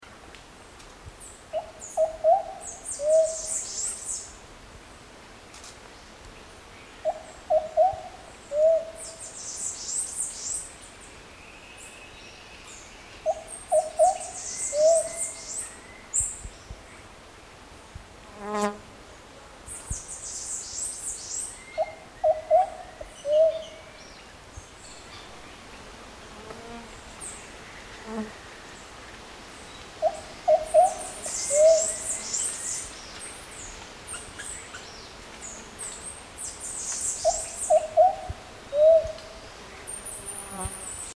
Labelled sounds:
Plumbeous Pigeon (Patagioenas plumbea)
- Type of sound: song
- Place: Caraça Sanctuary Private Reserve, Catas Altas, Minas Gerais, Brazil
- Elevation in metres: 1300
- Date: 2015-08-08 11:00